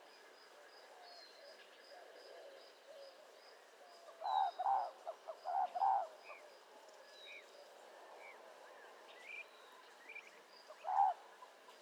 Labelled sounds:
Inca Dove (Columbina inca)